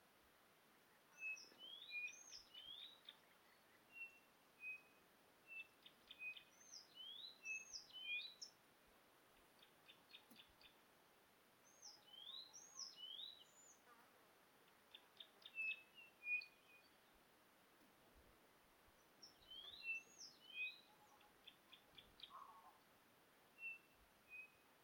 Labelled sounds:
Chinspot Batis (Batis molitor)
- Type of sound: song